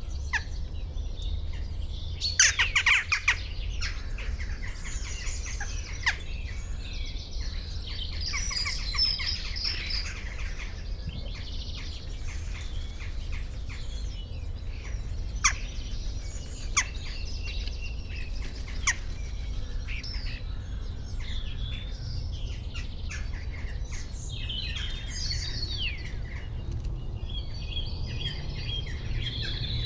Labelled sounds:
Western Jackdaw (Coloeus monedula)